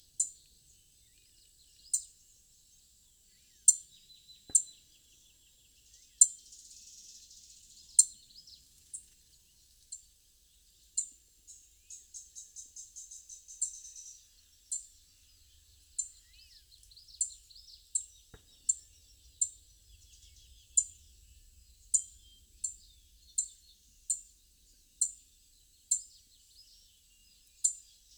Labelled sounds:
Striped Sparrow (Oriturus superciliosus)
- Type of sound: call
- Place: Ciénegas del Lerma, México, Mexico
- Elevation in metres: 2600
- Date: 2017-08-06 09:00
- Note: Wildtronics mono Amplified Tascam DR05